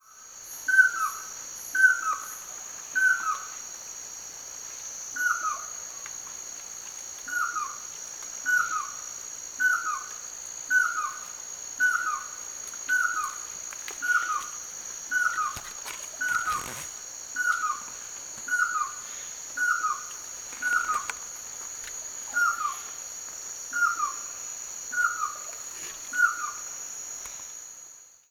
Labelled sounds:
Chestnut-headed Crake (Rufirallus castaneiceps)
- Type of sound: song
- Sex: male
- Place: Vereda El Libano, Orito, Putumayo, Colombia
- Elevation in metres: 800
- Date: 2018-10-13 10:30
- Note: Un individuo adulto cantando al interior de bosque secundario